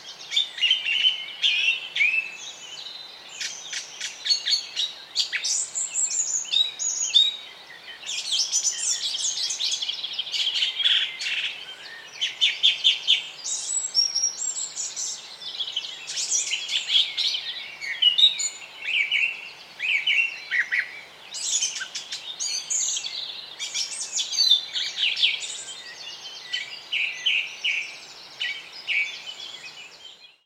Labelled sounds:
Song Thrush (Turdus philomelos)
- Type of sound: song